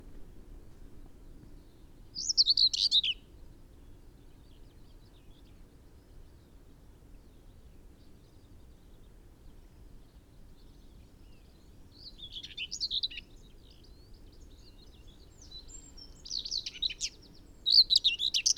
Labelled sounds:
Common Whitethroat (Curruca communis)
- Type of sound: song
- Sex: male
- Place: Ryedale District (near Helperthorpe), North Yorkshire, England, United Kingdom
- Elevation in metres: 80
- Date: 2014-05-06 07:25